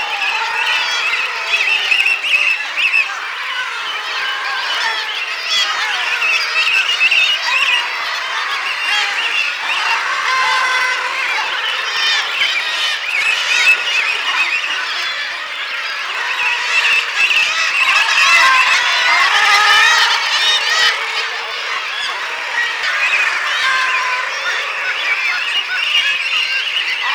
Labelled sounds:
Common Murre (Uria aalge)